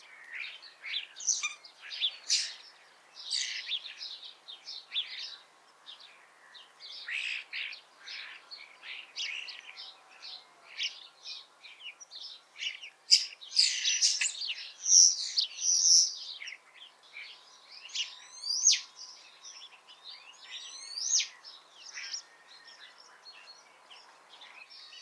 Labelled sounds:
Common Starling (Sturnus vulgaris)